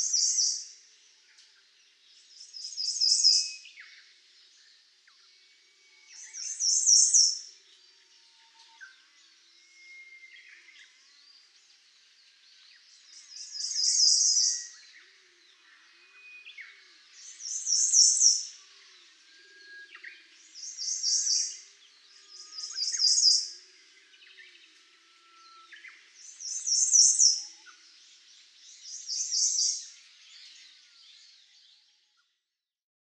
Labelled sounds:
Ijima's Leaf Warbler (Phylloscopus ijimae)